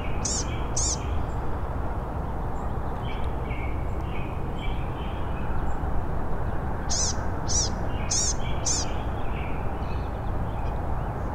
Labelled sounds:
Blue-grey Gnatcatcher (Polioptila caerulea)
- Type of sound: call